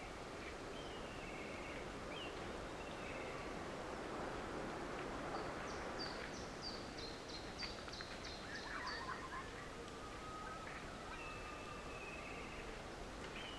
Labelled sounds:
Black Kite (Milvus migrans)
- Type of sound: flight call